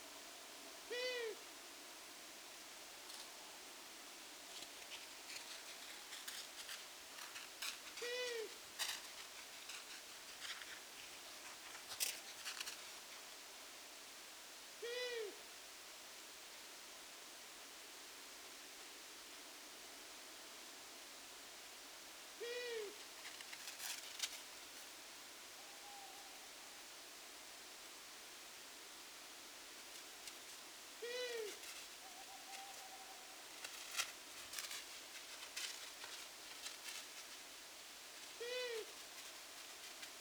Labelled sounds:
Long-eared Owl (Asio otus)
- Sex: female
- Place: Hov, Uppsala, Uppsala län, Sweden
- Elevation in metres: 30
- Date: 2024-03-20 01:10